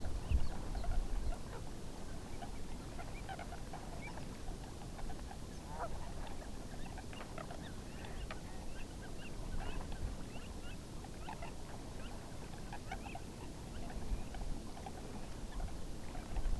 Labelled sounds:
American Coot (Fulica americana)
- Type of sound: call
- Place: Hope Lake, Glacier County, Montana, United States
- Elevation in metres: 1200
- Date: 2016-09-24 18:21